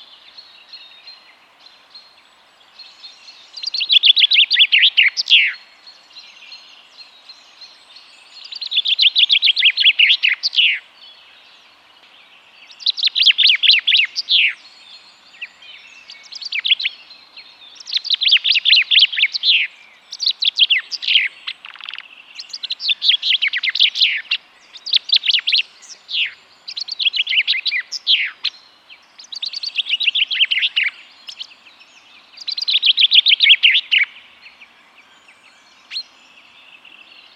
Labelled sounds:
Common Chaffinch (Fringilla coelebs)